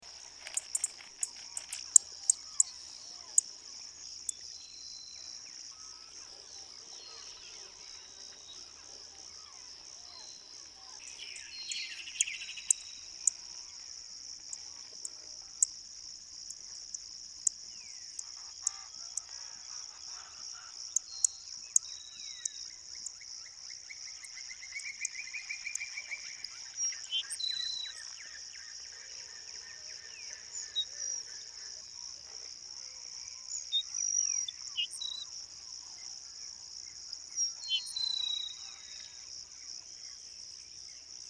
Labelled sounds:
Grassland Sparrow (Ammodramus humeralis)
- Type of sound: call, song
- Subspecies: xanthornus
- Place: Pousada Piuval, Transpantaneira km 12, MT, Brazil
- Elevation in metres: 120
- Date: 2012-10-12 08:00
- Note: natural vocalizations; calls from a pair of birds aggressively interacting, and then some quiet song from one of the pair as it flew away from the other and perched on a nearby fence line